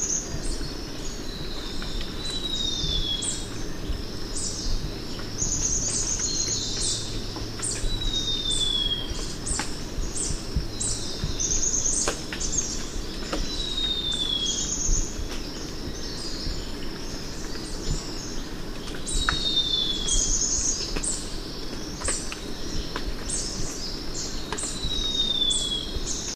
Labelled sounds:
Eyebrowed Wren-Babbler (Napothera epilepidota)
- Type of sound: song